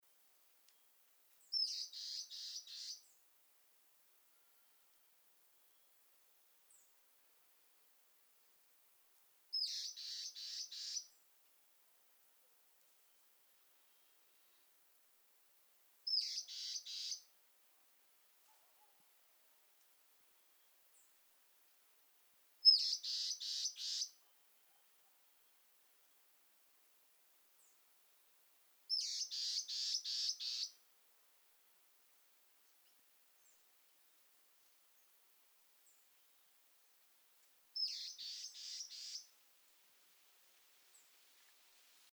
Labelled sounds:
Rufous-tailed Antbird (Drymophila genei)
- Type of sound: song
- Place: Pico da Caledônia, Nova Friburgo, RJ, Brazil
- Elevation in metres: 1800
- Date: 2017-06-18 08:42